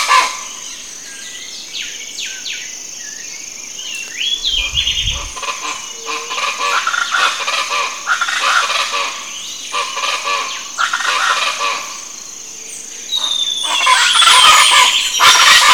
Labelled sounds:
Rufous-vented Chachalaca (Ortalis ruficauda)